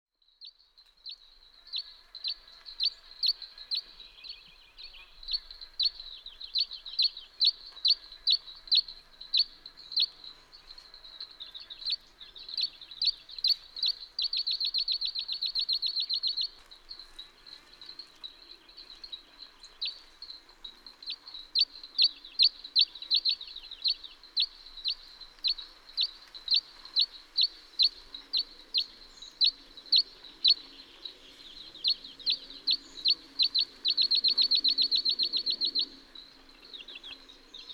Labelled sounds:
Grey Emutail (Bradypterus seebohmi)
- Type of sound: song
- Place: Ranomafana trail, Ranomafana NP, Fianarantsoa Prov., Madagascar
- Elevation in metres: 1000
- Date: 2015-11-02 09:08